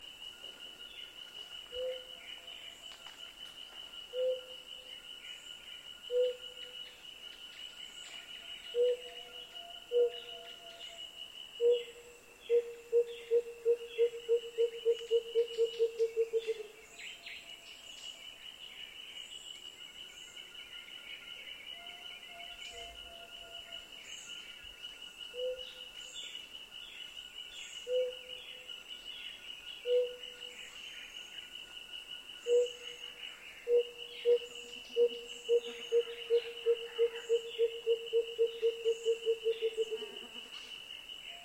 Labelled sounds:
Blue-headed Wood Dove (Turtur brehmeri)
- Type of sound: song
- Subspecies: infelix
- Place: Parc National de la Forêt de Taï, Ivory Coast
- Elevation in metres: 130
- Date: 2017-01-15 17:00